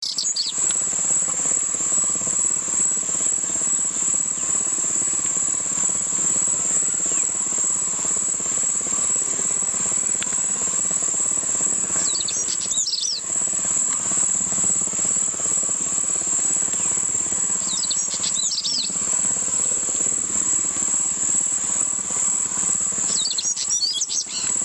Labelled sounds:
White-tailed Stonechat (Saxicola leucurus)
- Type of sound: call
- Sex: male
- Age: adult
- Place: Nyaung-U Township (near New Bagan), Nyaung-U, Mandalay Region, Myanmar
- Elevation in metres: 50
- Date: 2018-02-04 16:30